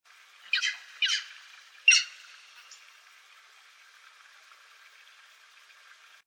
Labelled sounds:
Green Heron (Butorides virescens)
- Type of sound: call
- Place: San Bernardino National Wildlife Refuge, Cochise County, Arizona, United States
- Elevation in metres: 1100
- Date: 2015-04-30 10:29
- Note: three calls from two birds in flight